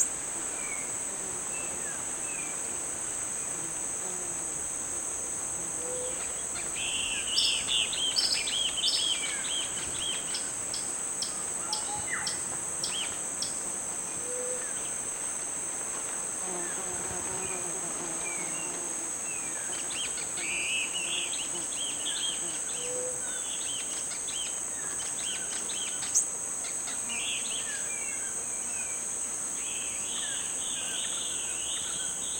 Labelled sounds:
Yellow-bellied Elaenia (Elaenia flavogaster)
- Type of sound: song